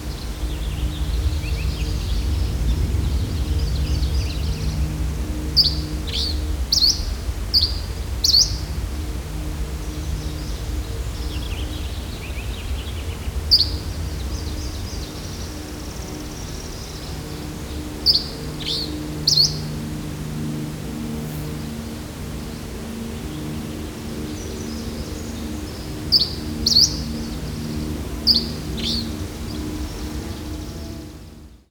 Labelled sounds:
American Dusky Flycatcher (Empidonax oberholseri)
- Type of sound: song